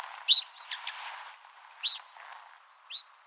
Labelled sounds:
Black Rosy Finch (Leucosticte atrata)
- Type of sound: call
- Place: Crested Butte, Gunnison County, Colorado, United States
- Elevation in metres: 3000
- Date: 2019-04-14 10:00